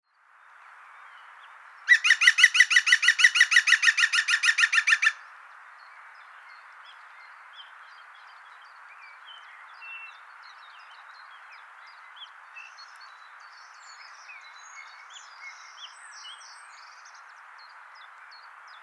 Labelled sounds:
European Green Woodpecker (Picus viridis)
- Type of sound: song
- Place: Gentbrugse Meersen (south), Destelbergen, Oost-Vlaanderen, Belgium
- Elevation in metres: 0
- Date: 2017-04-03 08:00